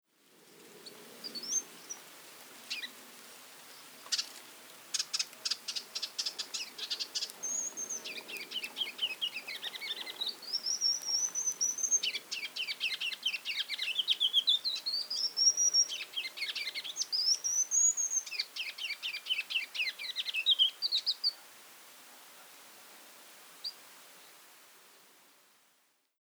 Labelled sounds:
Ruby-crowned Kinglet (Corthylio calendula)
- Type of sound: call, song
- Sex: male
- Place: Moraga, Contra Costa County, California, United States
- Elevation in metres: 160
- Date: 2022-03-08 11:00
- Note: In live oak near parking lot. High pass filter and notch filter used. Call is heard before song